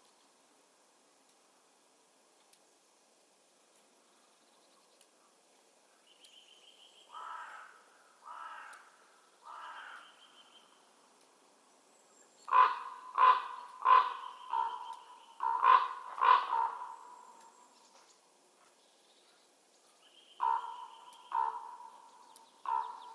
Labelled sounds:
Northern Raven (Corvus corax)
- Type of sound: call